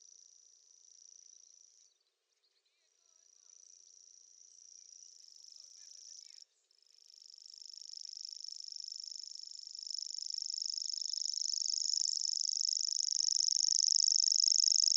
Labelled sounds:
Common Grasshopper Warbler (Locustella naevia)
- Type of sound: song